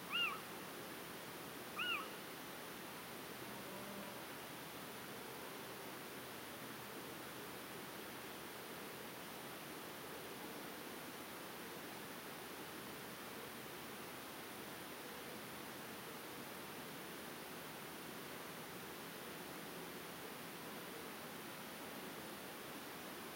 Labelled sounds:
Little Owl (Athene noctua)
- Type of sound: call